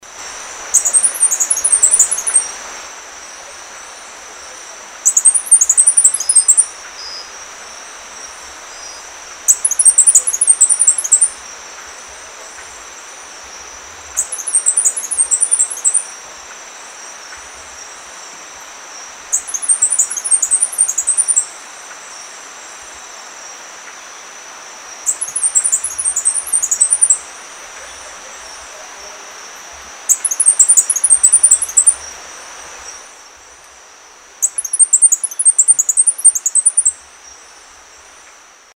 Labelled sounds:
Orange-billed Sparrow (Arremon aurantiirostris)
- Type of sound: song
- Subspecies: aurantiirostris
- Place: Bosque del Rio Tigre Lodge, Osa Peninsula, Costa Rica
- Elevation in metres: 100
- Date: 2012-06-30